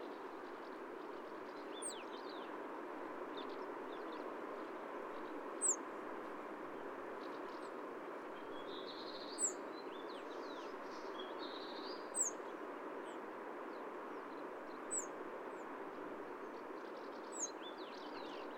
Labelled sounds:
Godlewski's Bunting (Emberiza godlewskii)